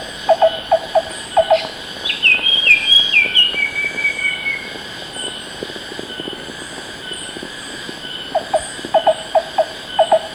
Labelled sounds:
Black-banded Barbet (Psilopogon javensis)
- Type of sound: song
- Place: Carita, West Java, Indonesia
- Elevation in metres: 240
- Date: 1996-04-01